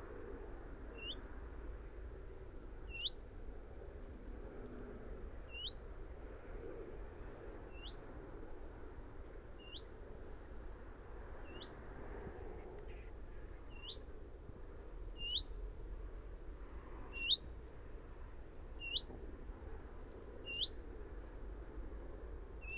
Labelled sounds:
Willow Warbler (Phylloscopus trochilus)
- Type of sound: call